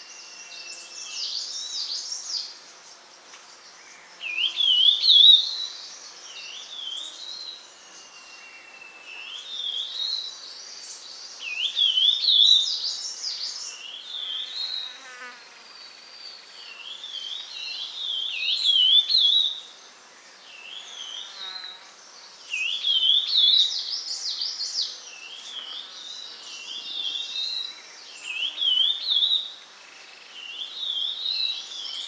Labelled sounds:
Bar-throated Minla (Actinodura strigula)
- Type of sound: song